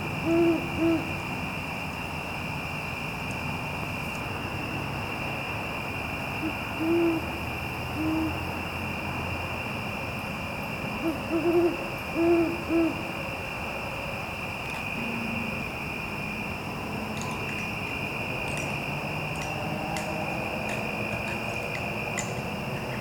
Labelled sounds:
Great Horned Owl (Bubo virginianus)
- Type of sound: call